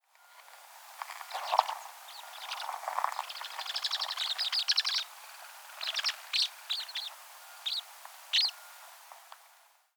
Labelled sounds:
Mountain Parakeet (Psilopsiagon aurifrons)
- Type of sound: alarm call, call
- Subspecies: margaritae
- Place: Putre, Chile
- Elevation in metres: 3500
- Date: 2019-08-03 16:00